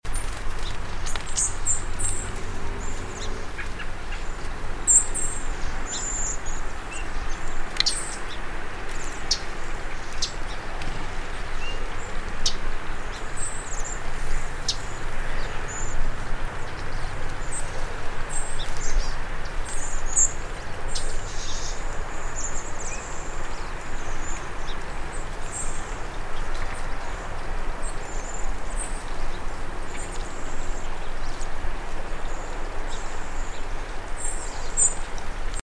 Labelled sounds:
Song Sparrow (Melospiza melodia)
- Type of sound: flight call
- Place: Swan Lake, Victoria, Vancouver Island, BC, Canada
- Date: 2012-08-26 08:52